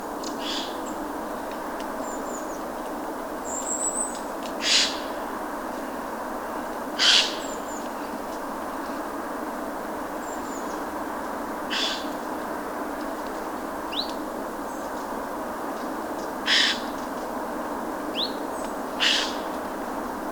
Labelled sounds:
Eurasian Jay (Garrulus glandarius)
- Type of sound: call
- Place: Notre-Dame-des-Landes, Loire-Atlantique, Pays de la Loire, France
- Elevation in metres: 60
- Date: 2016-11-03 08:00
- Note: Recorded with Tascam DR05 and amplified parabole Wildtronics, mono model - Normalized with Audacity - Filter Bass - 44 - Notre-Dame-des-Landes (NDDL) - Noe Verte - Habitat : bushes in hedgerow